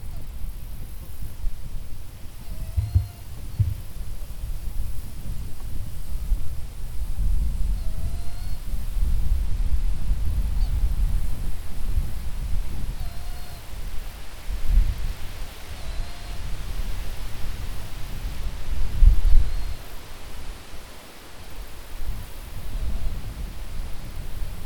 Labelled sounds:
Common Gallinule (Gallinula galeata)